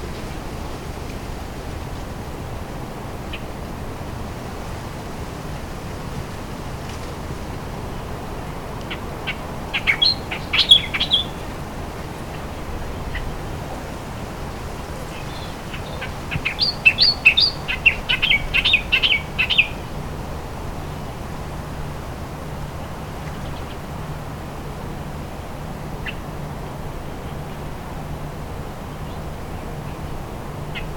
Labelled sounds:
Nauru Reed Warbler (Acrocephalus rehsei)
- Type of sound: song